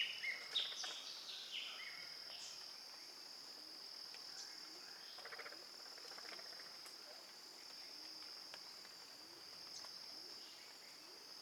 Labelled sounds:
Hooded Pitohui (Pitohui dichrous)